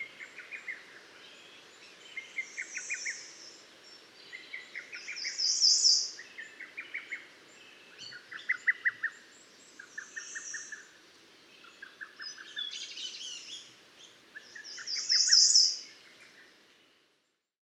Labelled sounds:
Ijima's Leaf Warbler (Phylloscopus ijimae)
- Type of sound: song